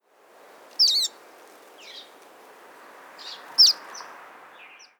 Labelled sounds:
Mauritius Grey White-eye (Zosterops mauritianus)
- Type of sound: call
- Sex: male
- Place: Black River Gorges National Park, Plaines Wilhems District, Mauritius
- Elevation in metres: 650
- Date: 2017-10-03 15:00